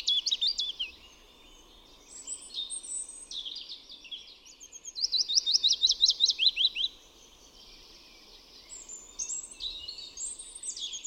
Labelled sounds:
Willow Warbler (Phylloscopus trochilus)
- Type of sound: song